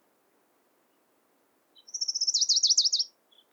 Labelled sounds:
Orange-crowned Warbler (Leiothlypis celata)
- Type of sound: song
- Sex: male
- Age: adult
- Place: Roche Moutonnee, North Slope, Alaska, United States
- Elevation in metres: 800
- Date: 2020-05-28 07:00